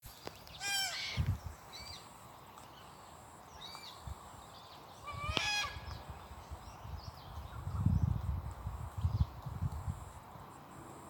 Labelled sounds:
Red-tailed Black Cockatoo (Calyptorhynchus banksii)
- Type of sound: call
- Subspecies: banksii
- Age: adult, juvenile
- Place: Moth Block (Casuarina Coastal Reserve Land Care Group) (near Tiwi), Darwin Municipality, Northern Territory, Australia
- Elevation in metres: 10
- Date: 2021-10-15 07:57
- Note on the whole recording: calls from feeding birds; high pitched squeaks are from immatures